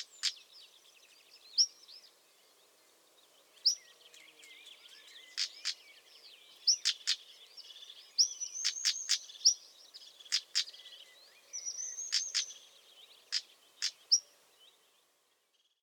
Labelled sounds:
European Stonechat (Saxicola rubicola)
- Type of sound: call